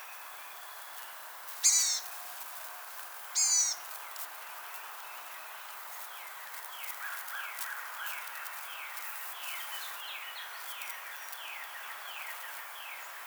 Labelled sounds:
Blue-grey Gnatcatcher (Polioptila caerulea)
- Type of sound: call
- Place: George Washington NF, Indian Grave Ridge, Area, Page County, Virginia, United States
- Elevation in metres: 260
- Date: 2023-04-05 13:39